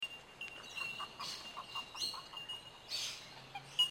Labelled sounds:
Nankeen Night Heron (Nycticorax caledonicus)
- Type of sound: call
- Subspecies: australasiae
- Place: Pambula Beach, New South Wales, Australia
- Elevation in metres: 10
- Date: 2014-01-16 08:00
- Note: A bird calling after being flushed from vegetation beside a wetland